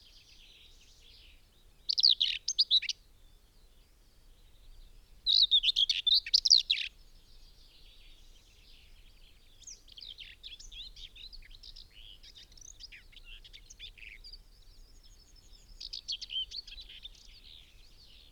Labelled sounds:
Common Whitethroat (Curruca communis)
- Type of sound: song